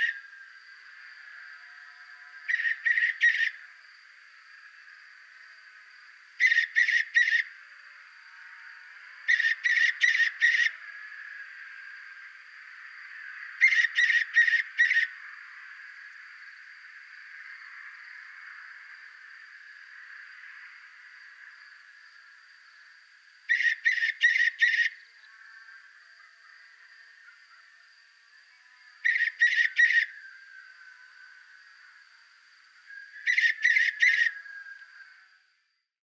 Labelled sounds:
Northern Fiscal (Lanius humeralis)
- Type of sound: song